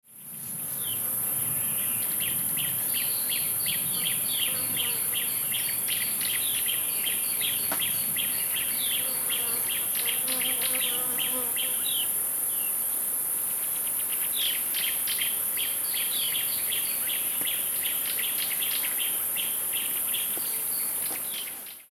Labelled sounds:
Grey Apalis (Apalis cinerea)
- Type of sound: song
- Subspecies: cinerea
- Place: Gwassi Hills, Kenya
- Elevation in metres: 2000
- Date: 2014-11-05 10:00